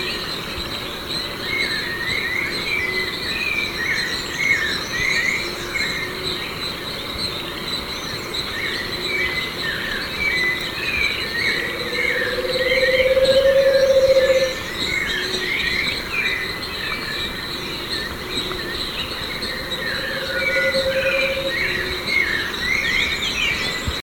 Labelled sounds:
Scaled Antpitta (Grallaria guatimalensis)
- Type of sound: song